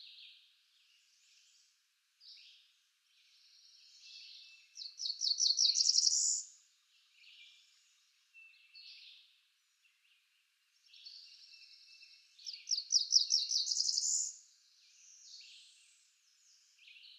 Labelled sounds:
Cerulean Warbler (Setophaga cerulea)
- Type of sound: song